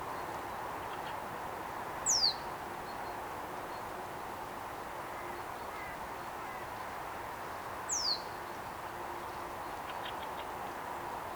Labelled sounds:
Common Reed Bunting (Emberiza schoeniclus)
- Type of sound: call
- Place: Gemeinde Meiningen (near Meiningen), Feldkirch District, Vorarlberg, Austria
- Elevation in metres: 420
- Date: 2021-10-14 09:00